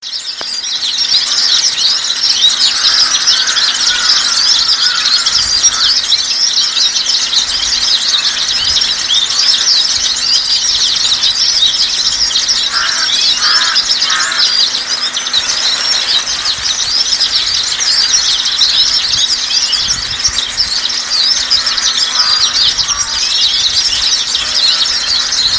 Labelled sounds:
Cape Canary (Serinus canicollis)
- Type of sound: song
- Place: Cradock, Stormberg District, Eastern Cape, South Africa
- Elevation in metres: 1000
- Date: 2019-08-21 12:30